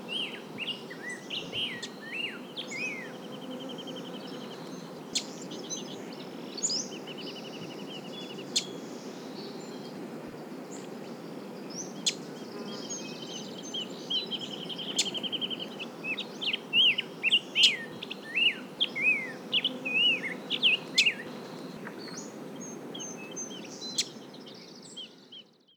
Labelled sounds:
Wilson's Warbler (Cardellina pusilla)